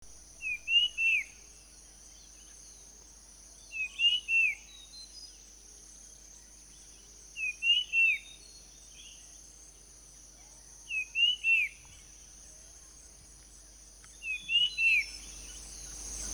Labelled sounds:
Puff-throated Babbler (Pellorneum ruficeps)
- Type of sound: call
- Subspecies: acrum
- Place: Banding Dam area, logging road, Perak, Malaysia
- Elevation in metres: 322
- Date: 2010-09-04 10:00